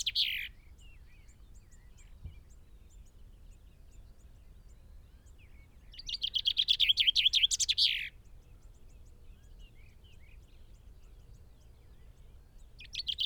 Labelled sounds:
Common Chaffinch (Fringilla coelebs)
- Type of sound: song